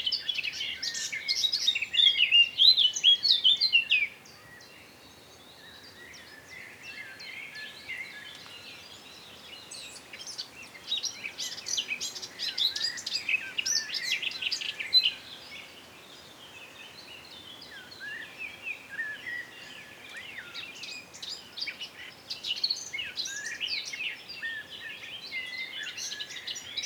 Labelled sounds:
Eurasian Blackcap (Sylvia atricapilla)
- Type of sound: song